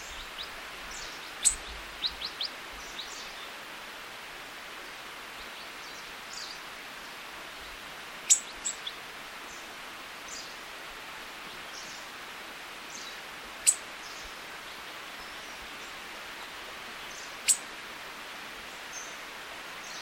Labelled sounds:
Sri Lanka Bush Warbler (Elaphrornis palliseri)
- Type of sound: call